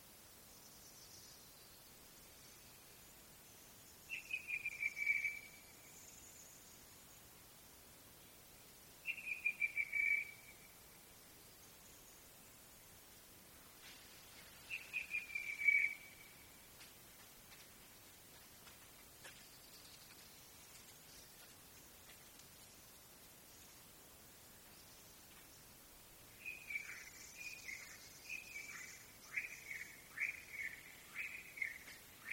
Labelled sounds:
Rusty-breasted Wren-Babbler (Gypsophila rufipectus)